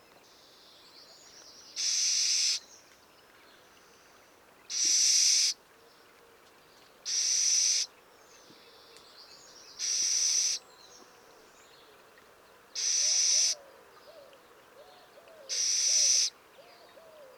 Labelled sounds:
Little Owl (Athene noctua)